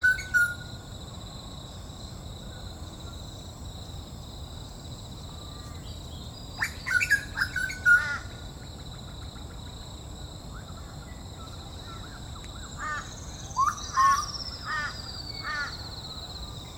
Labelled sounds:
Grey Butcherbird (Cracticus torquatus)
- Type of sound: song
- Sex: male
- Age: adult
- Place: Oxley Creek Common (near Rocklea), Brisbane City, Queensland, Australia
- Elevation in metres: 10
- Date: 2021-03-12 07:30
- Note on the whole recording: Usual song I believe, no modifications